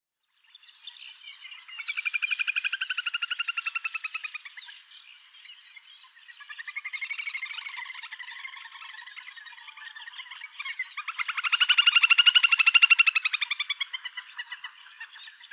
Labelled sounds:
Little Grebe (Tachybaptus ruficollis)
- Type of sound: song
- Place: Lauwersmeer, Groningen, Netherlands
- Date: 2007-05-17 20:10